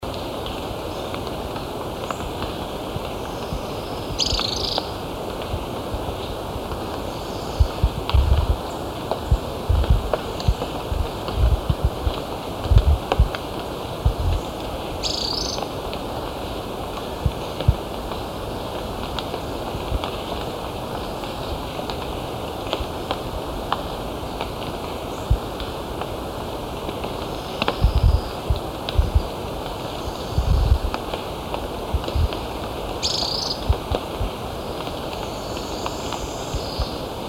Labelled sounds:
Ecuadorian Tyrannulet (Phylloscartes gualaquizae)
- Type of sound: call
- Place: Morona-Santiago: w-slope Cord. de Cutucú, Ecuador
- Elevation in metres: 1240
- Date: 2002-08-21 08:15